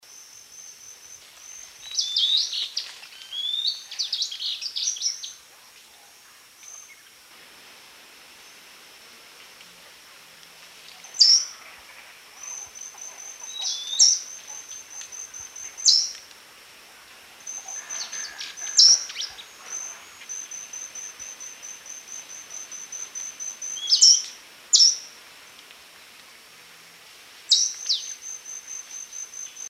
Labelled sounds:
Forest Elaenia (Myiopagis gaimardii)
- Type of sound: call, duet
- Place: Rio Pixaim, Poconé, Mato Grosso, Brazil
- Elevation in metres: 120
- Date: 2004-07-10 10:00
- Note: DCB 477-8, natural and after play-back